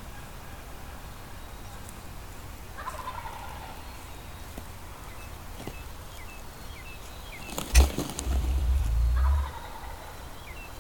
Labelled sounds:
Wild Turkey (Meleagris gallopavo)
- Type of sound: song